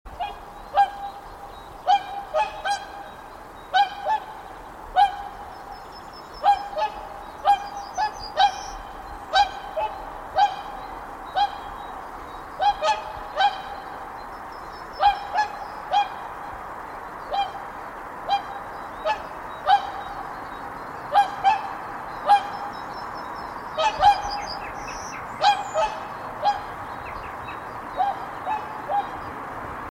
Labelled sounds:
Whooper Swan (Cygnus cygnus)
- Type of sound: alarm call
- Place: Tollsträsket, Kirkkonummi, Uusimaa, Finland
- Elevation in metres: 10
- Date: 2015-04-03 06:45